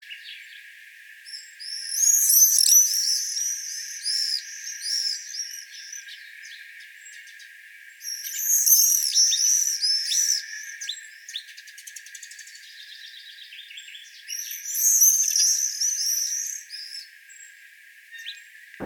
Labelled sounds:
Common Swift (Apus apus)
- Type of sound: flight call
- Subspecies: apus
- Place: Cheboksary, gorod Cheboksary, Chuvashia Republic, Russian Federation
- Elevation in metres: 160
- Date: 2014-05-29 19:00